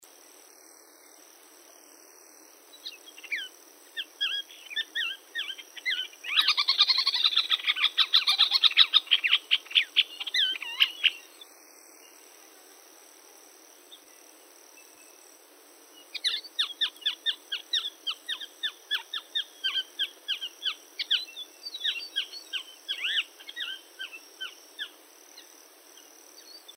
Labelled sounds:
Suiriri Flycatcher (Suiriri suiriri)
- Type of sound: call, song
- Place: Ferreira Gomes, Amapá, Brazil
- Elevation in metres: 70
- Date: 2017-06-19 09:00